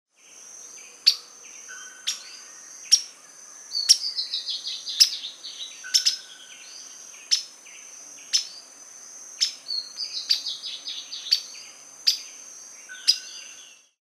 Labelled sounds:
Rufous-breasted Leaftosser (Sclerurus scansor)
- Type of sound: call
- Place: Intervales State Park. Residential area, Brazil
- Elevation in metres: 850
- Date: 2013-12-26 18:30